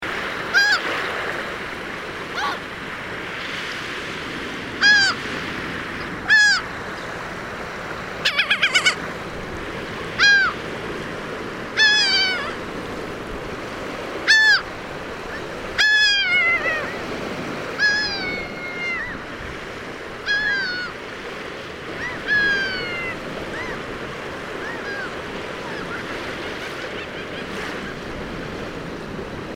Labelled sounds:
White-eyed Gull (Ichthyaetus leucophthalmus)
- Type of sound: call
- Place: Gayal, Al Bad, Tabuk Province, Saudi Arabia
- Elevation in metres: 0
- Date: 2021-05-20 19:00